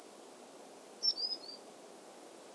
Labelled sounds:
Common Sandpiper (Actitis hypoleucos)
- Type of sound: call, nocturnal flight call
- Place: Knott End-on-Sea, Fylde, Lancashire, England, United Kingdom
- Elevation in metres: 0
- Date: 2017-08-16 02:37